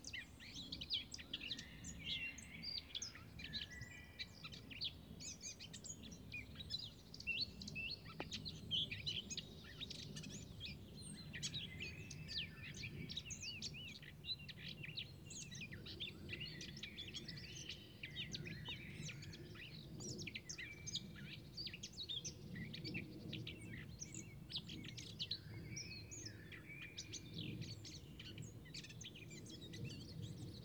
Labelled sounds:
Eurasian Blackcap (Sylvia atricapilla)